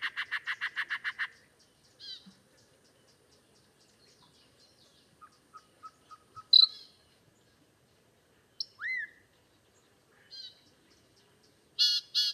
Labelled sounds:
Yellow-breasted Chat (Icteria virens)
- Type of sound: song